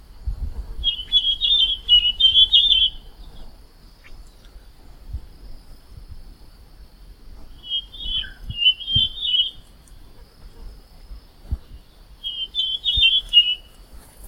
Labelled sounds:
Archer's Ground Robin (Cossypha archeri)
- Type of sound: song
- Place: Nyungwe NP, Rwanda
- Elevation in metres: 2000
- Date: 2014-09-03 10:00